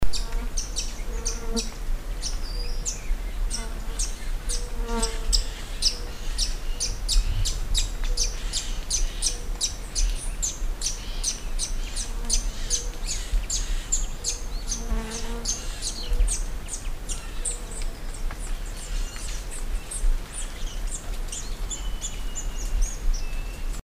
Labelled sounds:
Black Manakin (Xenopipo atronitens)
- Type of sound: song
- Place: Mata da Sapucaia - Assentamento Costa Rica, Brazil
- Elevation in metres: 260
- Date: 2011-05-19 13:00
- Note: A female